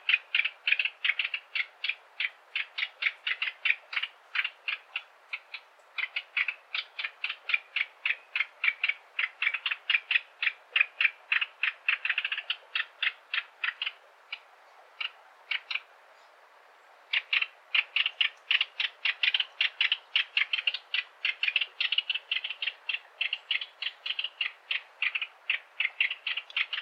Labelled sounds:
Plain-tailed Wren (Pheugopedius euophrys)
- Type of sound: call